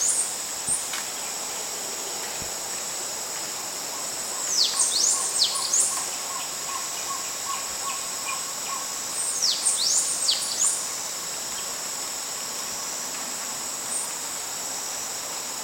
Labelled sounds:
Bananaquit (Coereba flaveola)
- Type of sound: song